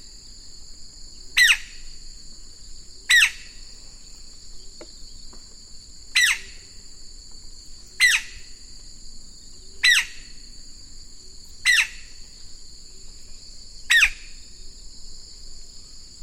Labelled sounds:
White-bellied Woodpecker (Dryocopus javensis)
- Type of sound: call